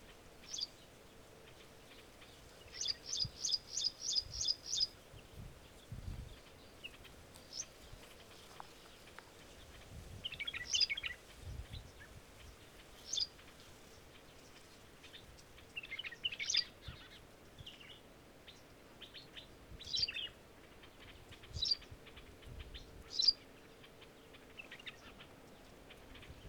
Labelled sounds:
Delicate Prinia (Prinia lepida)
- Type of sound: song
- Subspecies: lepida
- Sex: male
- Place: Al Jubail, Jubail, Eastern Province, Saudi Arabia
- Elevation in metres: 20
- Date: 2021-11-19 07:30